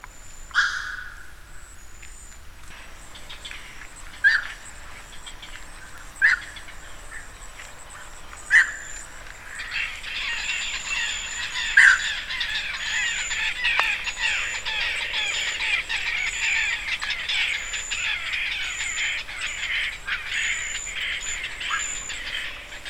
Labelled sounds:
Black-crowned Night Heron (Nycticorax nycticorax)
- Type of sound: call
- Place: Morrocoy NP, Falcon, Venezuela
- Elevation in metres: 0
- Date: 2000-08-07 20:00
- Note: ID certainty 90%. (Archiv. tape 115 side B track 49 seq. C)